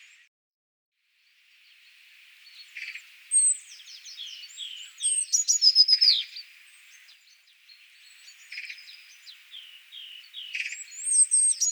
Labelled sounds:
Eurasian Blue Tit (Cyanistes caeruleus)